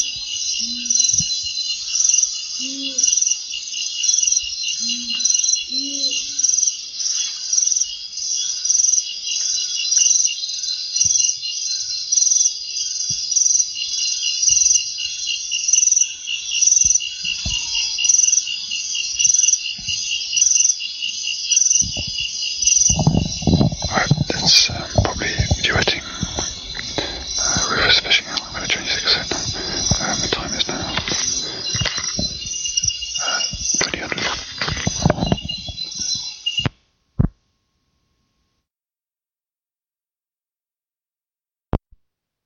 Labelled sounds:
Rufous Fishing Owl (Scotopelia ussheri)
- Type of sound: call